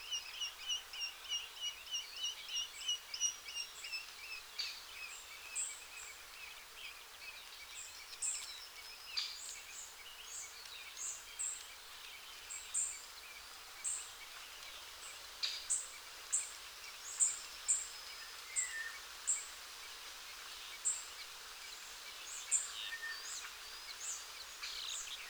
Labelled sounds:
Eurasian Golden Oriole (Oriolus oriolus)
- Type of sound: call